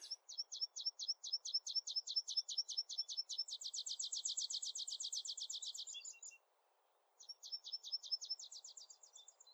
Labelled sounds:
Meadow Pipit (Anthus pratensis)
- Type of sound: song
- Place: Dahme-Spreewald (near Heidesee), Brandenburg, Germany
- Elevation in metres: 40
- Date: 2021-04-25 10:09